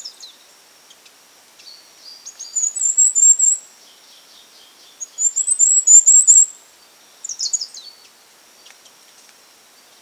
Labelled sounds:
Sunda Warbler (Phylloscopus grammiceps)